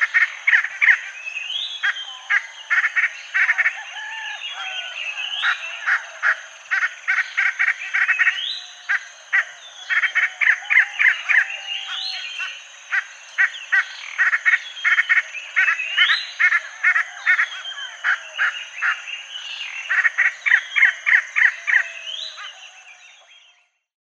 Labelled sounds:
Yellow-bellied Greenbul (Chlorocichla flaviventris)
- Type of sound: dawn song